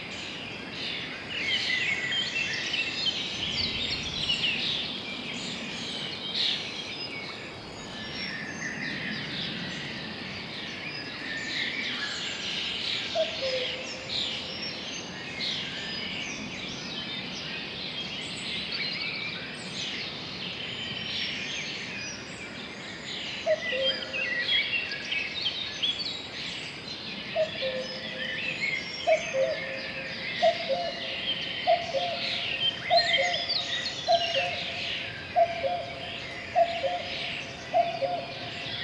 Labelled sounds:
Common Cuckoo (Cuculus canorus)